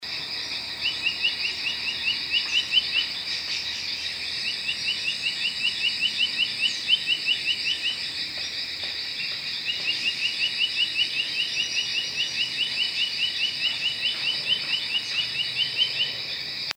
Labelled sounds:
Piratic Flycatcher (Legatus leucophaius)
- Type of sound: call
- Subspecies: leucophaius
- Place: Ponta Negra, Manaus, Amazonas State, Brazil
- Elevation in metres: 30
- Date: 1998-12-22 15:40